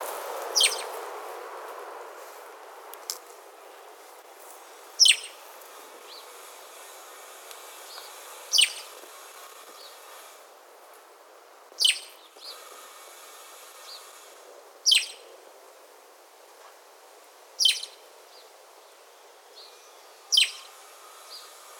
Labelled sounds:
Crescent Honeyeater (Phylidonyris pyrrhopterus)
- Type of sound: call
- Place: Stieglitz, Break O'Day Council, Tasmania, Australia
- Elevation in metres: 30
- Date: 2023-04-20 10:00